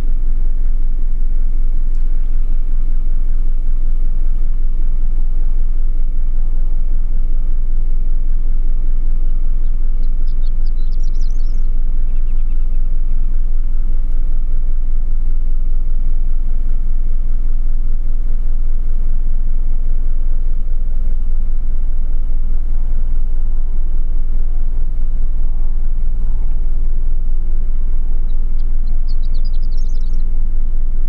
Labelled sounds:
Horned Lark (Eremophila alpestris)
- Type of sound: song